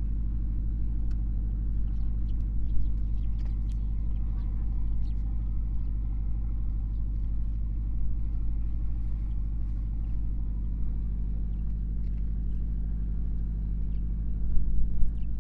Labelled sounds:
Desert Sparrow (Passer simplex)
- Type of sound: call
- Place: Aousserd, Morocco
- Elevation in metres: 300
- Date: 2017-03-11 16:00
- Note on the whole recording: Occasional twittering and other calls from a flock of c. 30 birds of both sexes and all ages visiting puddles around a well; much generator and human noise in the background